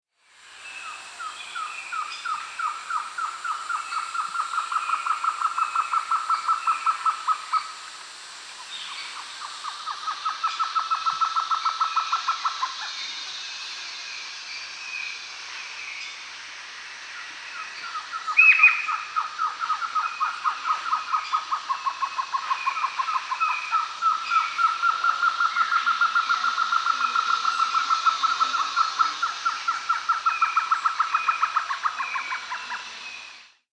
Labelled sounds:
Baird's Trogon (Trogon bairdii)
- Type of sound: song
- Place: Esquinas lodge, Piedras Blancas NP, Puntarenas, Costa Rica
- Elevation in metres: 100
- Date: 2010-03-20 09:40
- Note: (Background: Black-striped Woodcreeper)